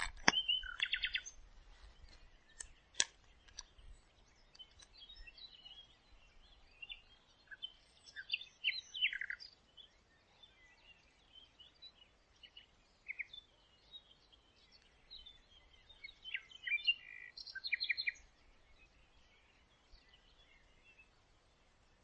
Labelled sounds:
Common Nightingale (Luscinia megarhynchos)
- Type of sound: song
- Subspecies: megarhynchos
- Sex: male
- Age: adult
- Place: Gmina Kęty (near Kobiernice), Powiat bielski, Śląskie, Poland
- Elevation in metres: 280
- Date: 2020-04-28 18:00
- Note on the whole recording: Habitat: Salix bushes by the river